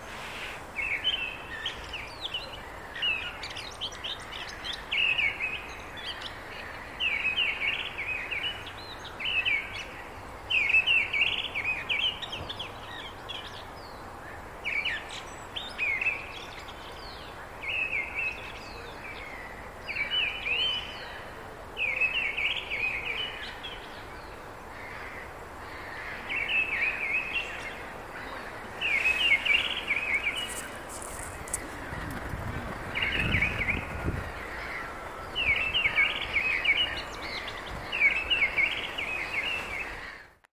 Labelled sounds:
Mistle Thrush (Turdus viscivorus)